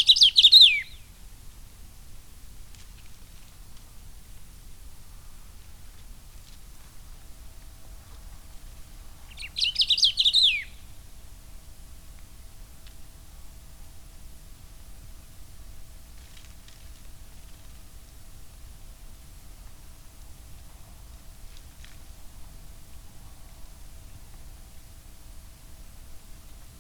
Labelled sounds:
Black-throated Saltator (Saltatricula atricollis)
- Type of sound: song